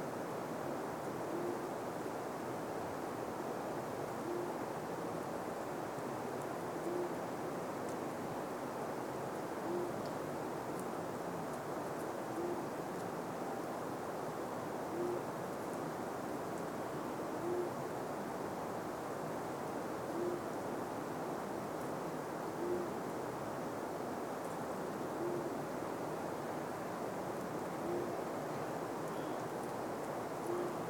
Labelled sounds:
Long-eared Owl (Asio otus)
- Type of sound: song